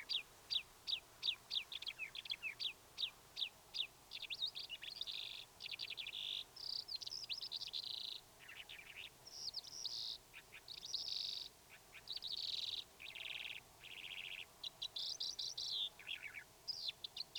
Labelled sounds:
Calandra Lark (Melanocorypha calandra)
- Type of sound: song